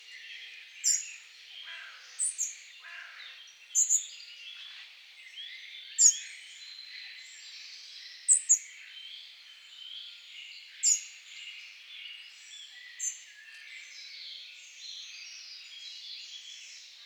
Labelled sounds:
Spotted Flycatcher (Muscicapa striata)
- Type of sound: call
- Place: Arrondissement de Montbard (near Chassey), Côte-d'Or, Bourgogne-Franche-Comté, France
- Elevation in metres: 340
- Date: 2023-05-29 06:30